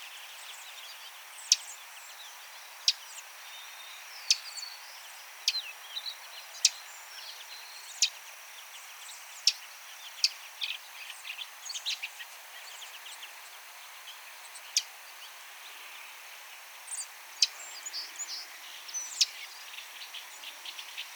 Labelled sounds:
Lincoln's Sparrow (Melospiza lincolnii)